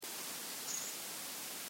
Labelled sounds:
Yellow-browed Warbler (Phylloscopus inornatus)
- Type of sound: call
- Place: Kobbeduinen, Schiermonnikoog, Netherlands
- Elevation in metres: 0
- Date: 2010-09-23 11:00